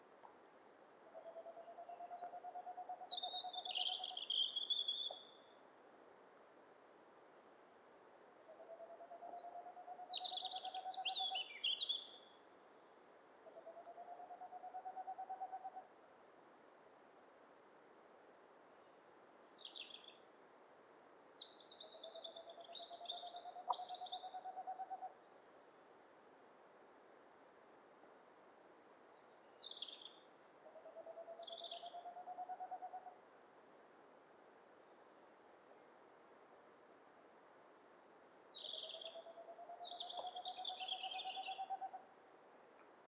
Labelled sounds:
Boreal Owl (Aegolius funereus)
- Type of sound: song
- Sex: male
- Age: adult
- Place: Gmina Radków (near Szczytna), kłodzki, Województwo dolnośląskie, Poland
- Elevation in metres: 700
- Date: 2020-05-03 21:45
- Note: boreal forest, male from hole hooting